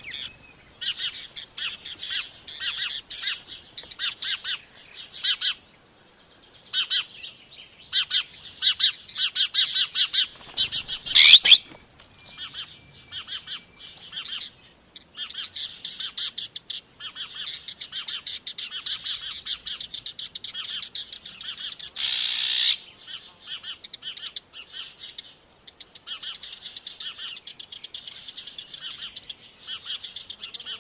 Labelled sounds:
House Sparrow (Passer domesticus)